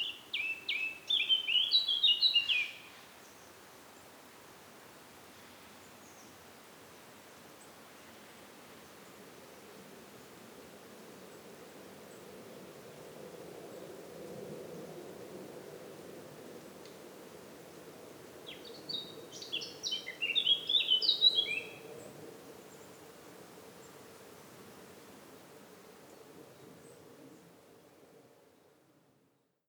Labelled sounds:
Eurasian Blackcap (Sylvia atricapilla)